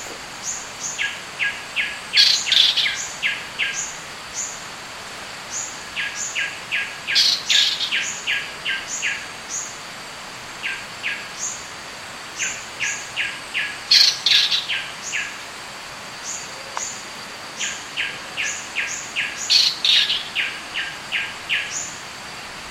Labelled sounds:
Pin-striped Tit-Babbler (Mixornis gularis)
- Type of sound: call